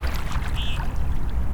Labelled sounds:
Common Goldeneye (Bucephala clangula)
- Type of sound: song
- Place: Lausanne, Lausanne District, Vaud, Switzerland
- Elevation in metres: 380
- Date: 2021-12-26 10:00